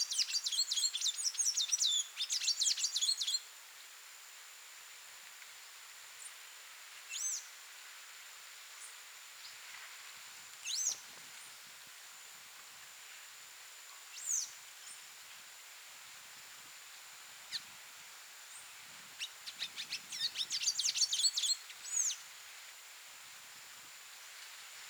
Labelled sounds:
Blue-grey Tanager (Thraupis episcopus)